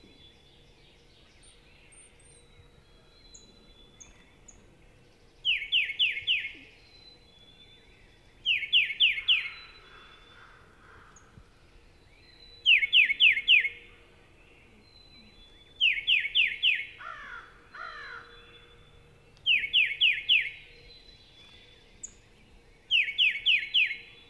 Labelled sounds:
Tufted Titmouse (Baeolophus bicolor)
- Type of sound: call, song
- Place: River Park Drive, Grayling, Crawford County, Michigan, United States
- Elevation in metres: 360
- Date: 2017-06-06 06:30
- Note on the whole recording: Bird singing from an oak tree near the road